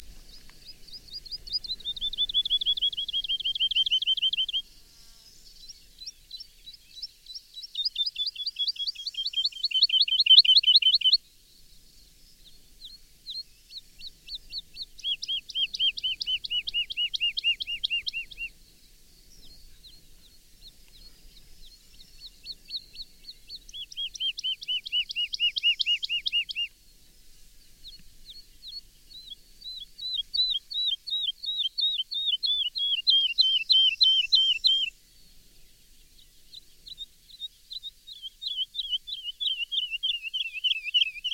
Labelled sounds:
Woodlark (Lullula arborea)
- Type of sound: song
- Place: Trévillach, Pyrénées-Orientales, Occitanie, France
- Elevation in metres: 600
- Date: 2017-05-27 08:00